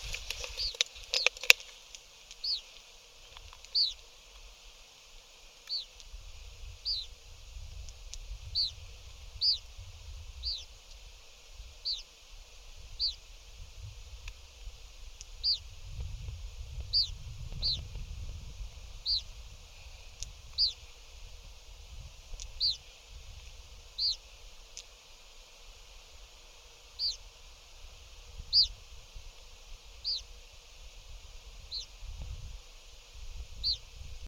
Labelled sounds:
Dark-winged Miner (Geositta saxicolina)
- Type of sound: call